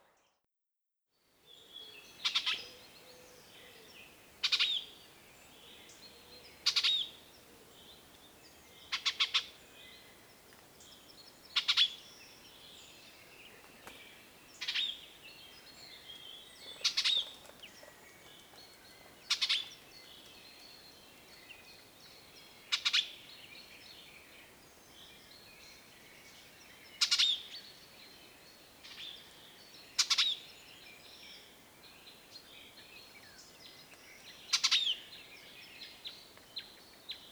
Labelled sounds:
Icterine Warbler (Hippolais icterina)